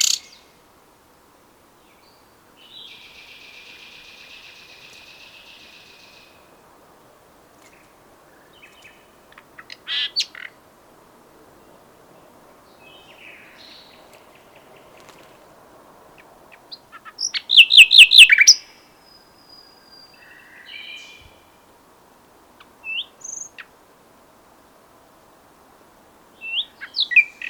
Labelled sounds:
Common Nightingale (Luscinia megarhynchos)
- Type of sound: song